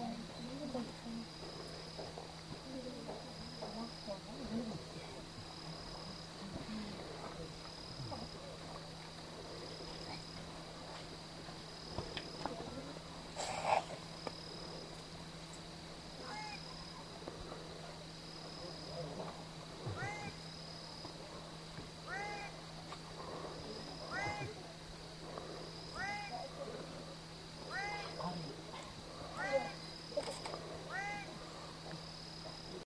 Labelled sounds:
Blue Bird-of-paradise (Paradisaea rudolphi)